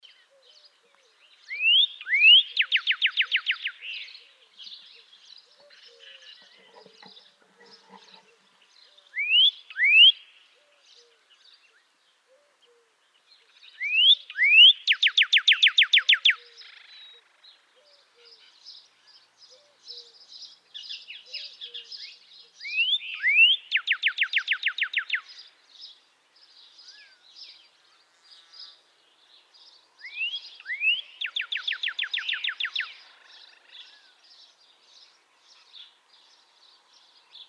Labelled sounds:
Pyrrhuloxia (Cardinalis sinuatus)
- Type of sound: song
- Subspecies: sinuatus
- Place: Rodeo, Hidalgo County, New Mexico, United States
- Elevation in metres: 1200
- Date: 2015-05-30 07:29